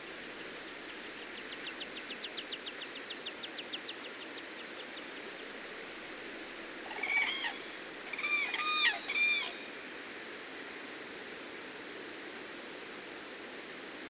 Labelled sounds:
Common Crane (Grus grus)